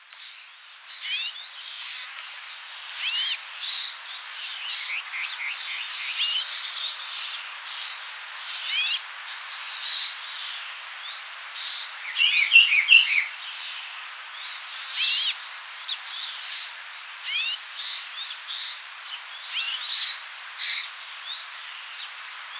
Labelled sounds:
European Serin (Serinus serinus)
- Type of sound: call, nasal call
- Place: Poussan, Hérault, Occitanie, France
- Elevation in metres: 50
- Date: 2017-05-25 17:00